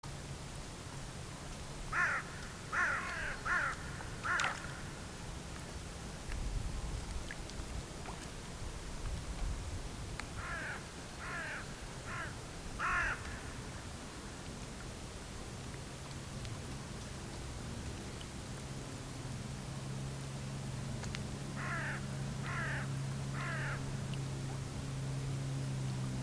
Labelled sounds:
Hooded Crow (Corvus cornix)
- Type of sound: call
- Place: Yurinskiy Rayon, Mari El Republic, Russian Federation
- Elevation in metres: 70
- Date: 2019-08-21 07:30